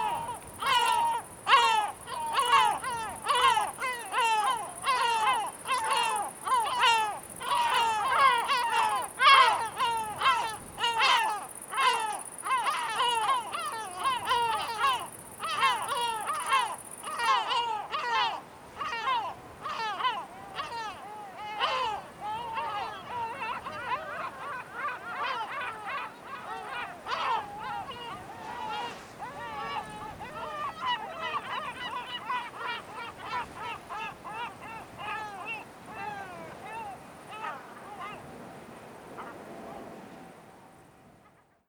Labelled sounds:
Yellow-legged Gull (Larus michahellis)